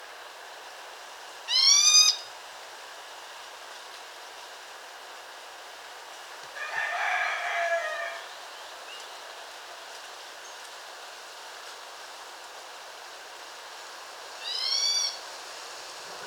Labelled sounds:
Orange-billed Nightingale-Thrush (Catharus aurantiirostris)
- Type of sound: call
- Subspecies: melpomene
- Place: Santo Domingo Ocotitlán, Tepoztlán, Morelos, Mexico
- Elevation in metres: 2100
- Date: 2021-12-11 06:30